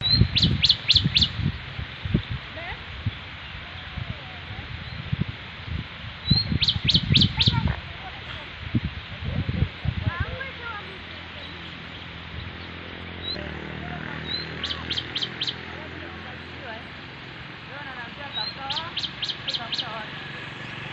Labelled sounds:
Cinnamon Bracken Warbler (Bradypterus cinnamomeus)
- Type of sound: song
- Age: adult
- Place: Rongai, Rombo, Kilimanjaro Region, Tanzania
- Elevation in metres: 2000
- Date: 2021-03-07 11:51
- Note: response to playback,sounding abit louder